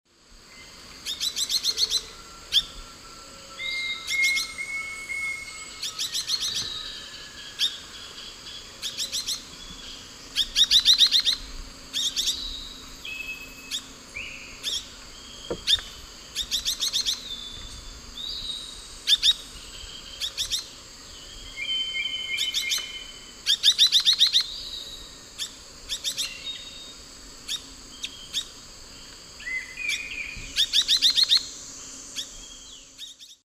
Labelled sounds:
Rufous-bellied Euphonia (Euphonia rufiventris)
- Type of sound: call
- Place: Sucumbíos: 'La Selva Jungle Lodge', n bank Río Napo, Ecuador
- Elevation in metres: 220
- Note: Moore et al. 2013: Bird Sounds of Ecuador DVD 2 males (and a female?)